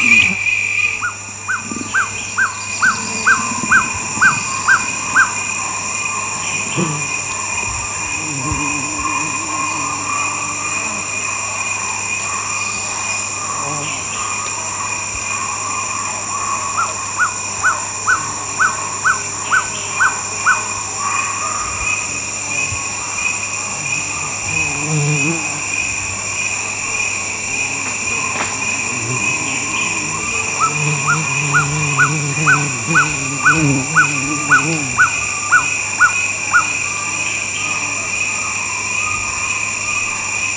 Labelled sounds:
Amazonian Trogon (Trogon ramonianus)
- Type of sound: call
- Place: Cocha Cashu Biological Station, Manu National Park, Peru
- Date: 2001-10-06
- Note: Certainty: 80%. long series of calls. Habitat: Evergreen lowland forest, Flood plain forest. Ref: CC12B008